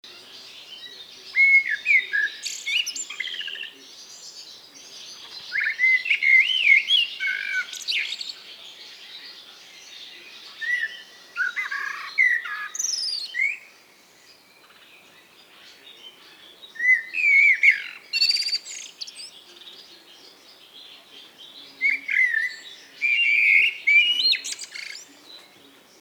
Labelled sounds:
Common Blackbird (Turdus merula)
- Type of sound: song
- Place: Cilgwyn, Carmarthenshire, Wales, United Kingdom
- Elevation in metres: 80
- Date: 2018-06-09 20:00